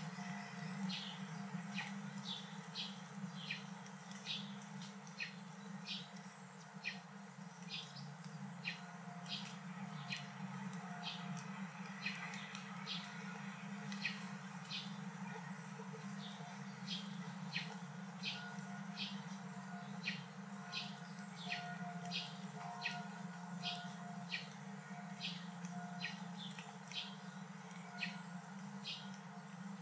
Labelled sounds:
Eurasian Tree Sparrow (Passer montanus)